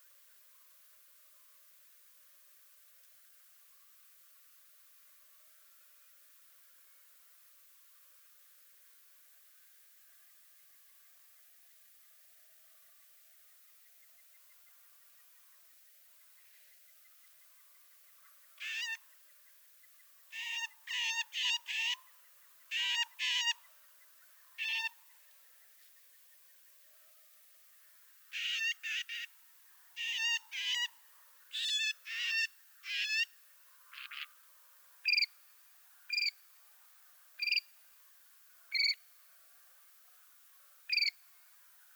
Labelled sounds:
Loggerhead Shrike (Lanius ludovicianus)
- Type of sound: song